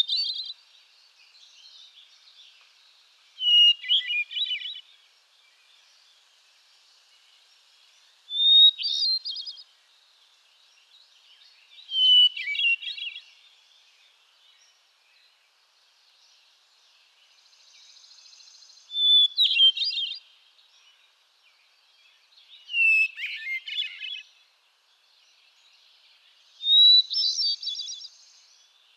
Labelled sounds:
Hermit Thrush (Catharus guttatus)
- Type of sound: song